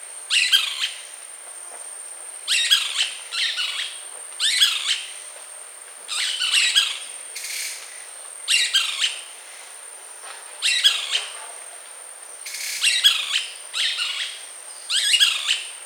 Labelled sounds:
Boat-billed Flycatcher (Megarynchus pitangua)
- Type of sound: call, song
- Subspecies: pitangua
- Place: Sani Lodge, Sucumbíos, Ecuador
- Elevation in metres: 240
- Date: 2019-05-27 11:30